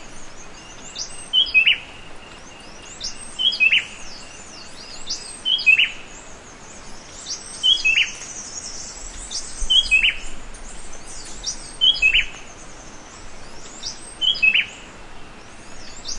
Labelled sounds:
Grey-breasted Wood Wren (Henicorhina leucophrys)
- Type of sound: song